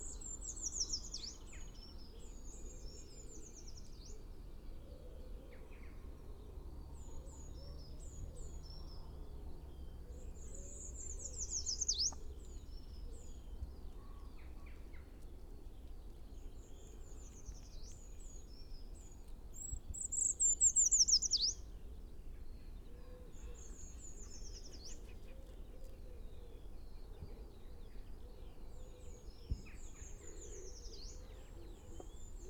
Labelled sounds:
Eurasian Treecreeper (Certhia familiaris)
- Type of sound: song
- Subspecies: britannica
- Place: Ryedale District (near West Lutton), North Yorkshire, England, United Kingdom
- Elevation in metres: 100
- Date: 2018-04-07 07:21
- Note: Treecreeper song ... not filtered ... parabolic ... background noise